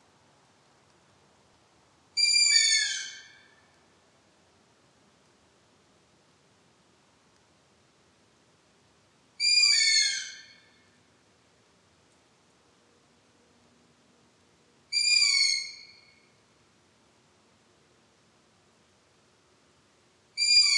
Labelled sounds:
Long-eared Owl (Asio otus)
- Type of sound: begging call